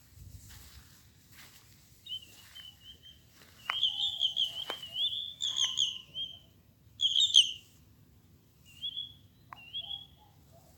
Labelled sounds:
Common Greenshank (Tringa nebularia)
- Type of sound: flight call
- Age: adult
- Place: Lee Point, Darwin Municipality, Northern Territory, Australia
- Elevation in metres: 10
- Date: 2024-04-05 09:02
- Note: alarm call made in flight, scared off by fisherman